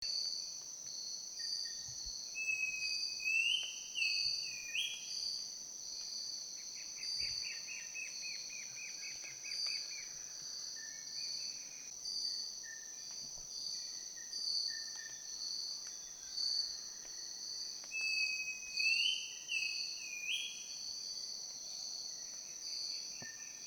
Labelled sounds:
Brown-winged Schiffornis (Schiffornis turdina)
- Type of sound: song
- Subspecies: turdina
- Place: Porto Seguro, Bahia, Brazil
- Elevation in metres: 80
- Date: 2013-10-22 07:00
- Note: FCF01085 - Fonoteca Casa da Floresta